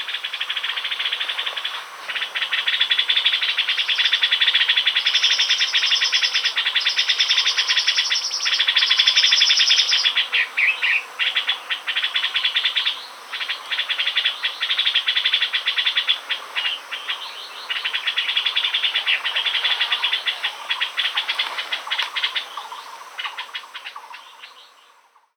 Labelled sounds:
Flavescent Bulbul (Pycnonotus flavescens)
- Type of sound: alarm call, call
- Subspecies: vividus
- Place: Phu Chi Dao, Wiang Kaen District, Chiang Rai, Thailand
- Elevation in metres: 1640
- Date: 2023-02-05 17:00